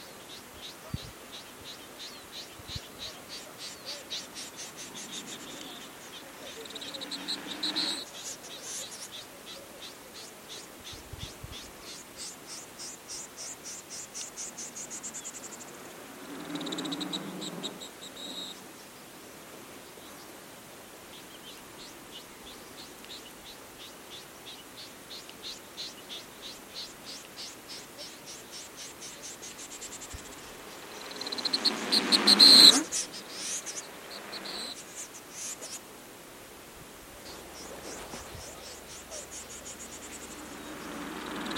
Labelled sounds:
Pin-tailed Snipe (Gallinago stenura)
- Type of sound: song
- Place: Ulaganskiy rayon, Altay Republits, Russian Federation
- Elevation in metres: 2100
- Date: 2017-06-09 22:00
- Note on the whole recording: A compilation of several different recordings. A handful of birds present